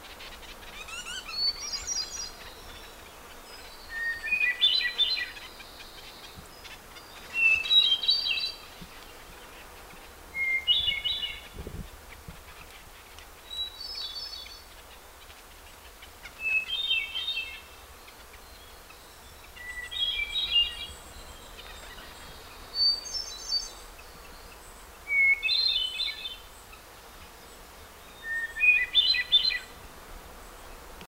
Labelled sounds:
Hermit Thrush (Catharus guttatus)
- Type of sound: song